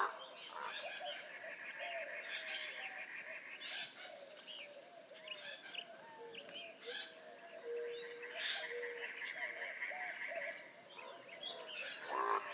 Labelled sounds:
Northern Raven (Corvus corax)
- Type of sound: call